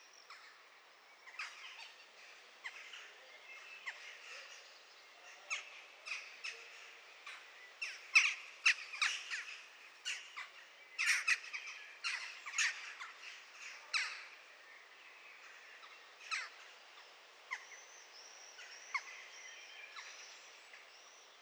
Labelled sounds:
Western Jackdaw (Coloeus monedula)
- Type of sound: call
- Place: Arrondissement de Rouen (near Rives-en-Seine), Seine-Maritime, Normandie, France
- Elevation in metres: 10
- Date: 2022-05-20 21:21